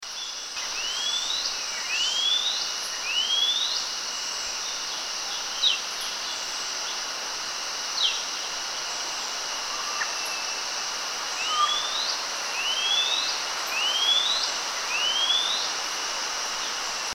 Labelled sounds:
Steel-blue Flycatcher (Myiagra ferrocyanea)
- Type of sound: song
- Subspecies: ferrocyanea
- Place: Isabel Island - 500m sw of Tiratonga village, Solomon Islands
- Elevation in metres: 550
- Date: 2015-09-25 17:42